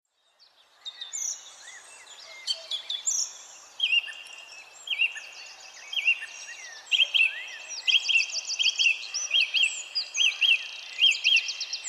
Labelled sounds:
Song Thrush (Turdus philomelos)
- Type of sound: song
- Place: Margem do Rio Minho, Vila Nova de Cerveira, Viana do Castelo, Portugal
- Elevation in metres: 0
- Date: 2020-02-15 06:52